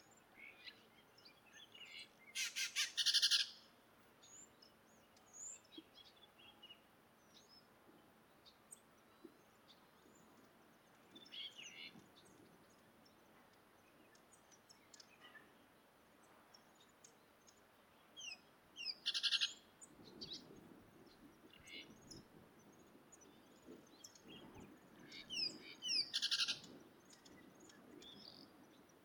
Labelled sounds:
Rattling Cisticola (Cisticola chiniana)
- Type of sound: song